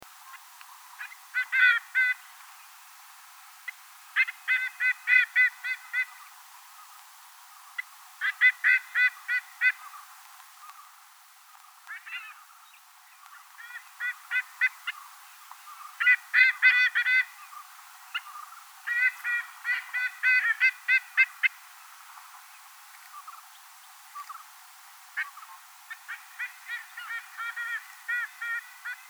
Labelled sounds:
White-bellied Sea Eagle (Haliaeetus leucogaster)
- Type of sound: call, flight call, song
- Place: Amthane Lake, North Goa, Goa, India
- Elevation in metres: 40
- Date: 2015-01-03 17:15
- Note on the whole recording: 2 of them chasing each other